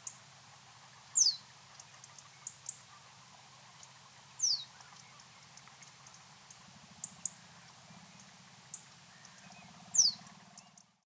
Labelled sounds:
Common Reed Bunting (Emberiza schoeniclus)
- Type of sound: call